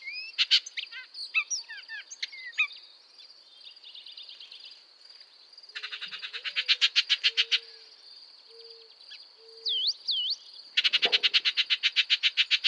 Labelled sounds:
Bullock's Oriole (Icterus bullockii)